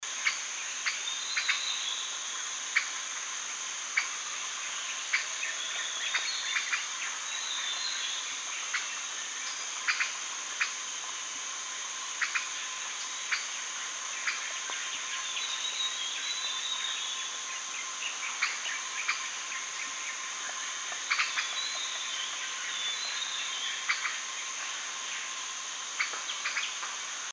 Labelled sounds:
Red-tailed Bristlebill (Bleda syndactylus)
- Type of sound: call
- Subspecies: woosnami
- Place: Zimmerman Plot, Kakamega Forest, Kenya
- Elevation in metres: 1600
- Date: 2018-11-23 07:25